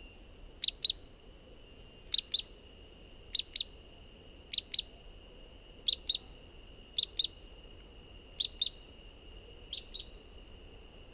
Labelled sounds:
Scaled Antbird (Drymophila squamata)
- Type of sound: call